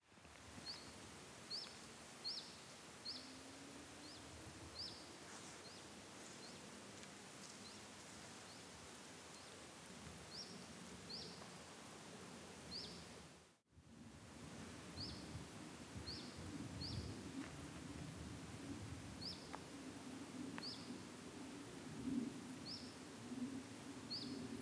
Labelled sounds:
Common Chiffchaff (Phylloscopus collybita)
- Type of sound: call
- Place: Naturpark Stromberg-Heuchelberg, Baden-Württemberg, Germany
- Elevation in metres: 280
- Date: 2017-09-24 15:29
- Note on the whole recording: Sweeoo call. After two hours hiking in the woods, this is only the second Chiffchaff I'm encountering. High Pass Filter 75 Hz 48 dB, 400 Hz 6 dB. Cut out some handling noise. Common Chiffchaff (Phylloscopus collybita) sweeoo calls 2017